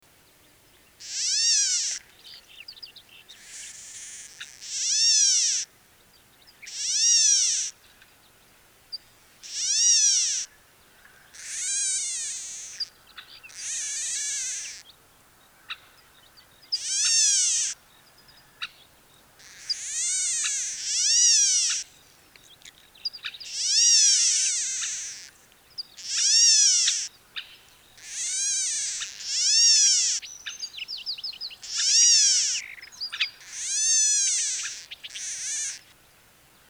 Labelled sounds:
California Gnatcatcher (Polioptila californica)
- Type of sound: call
- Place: Kabian Park, Riverside Co., California, United States
- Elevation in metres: 460
- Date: 2014-09-01 07:30
- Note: natural vocalization; calls from a pair of birds moving through low, dense chaparral on a fairly steep slope